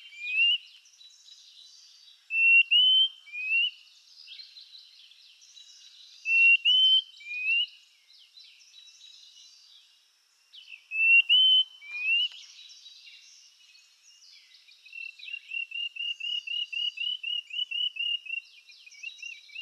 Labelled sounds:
Greater Pewee (Contopus pertinax)